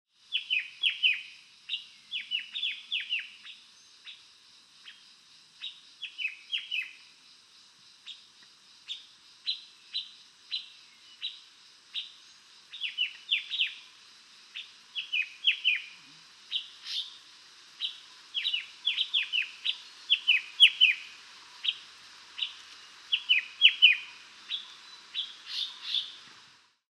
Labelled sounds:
Blyth's Shrike-babbler (Pteruthius aeralatus)
- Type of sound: call, song
- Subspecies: cameranoi
- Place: Telecom loop. Fraser's Hill (Bukit Fraser), Pahang, Malaysia
- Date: 2014-05-25 10:30